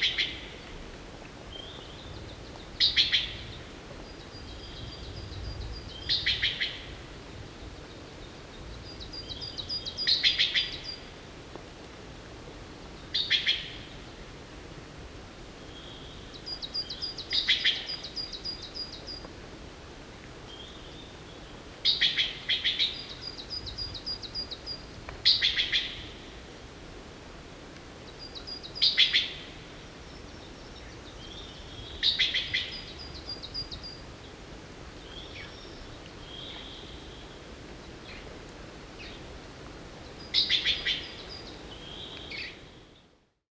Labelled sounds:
Yellow-billed Blue Magpie (Urocissa flavirostris)
- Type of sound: call